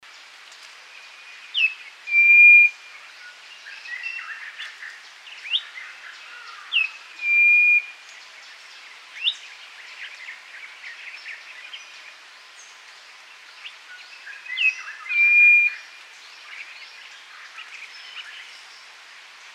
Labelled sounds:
Pale-breasted Illadopsis (Illadopsis rufipennis)
- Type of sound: song
- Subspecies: rufipennis
- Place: Rondo Retreat garden and nearby trail system, Kakamega Forest, Kakamega County, Kenya
- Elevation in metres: 1600
- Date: 2018-11-22 12:08